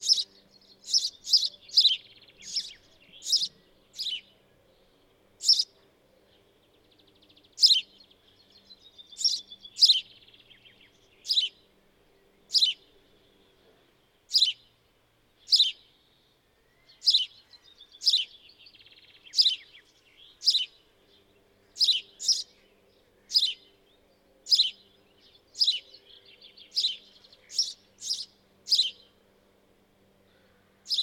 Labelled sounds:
House Sparrow (Passer domesticus)
- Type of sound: song
- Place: Bernissart, Hainaut, Wallonie, Belgium
- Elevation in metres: 20
- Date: 2020-04-23 11:00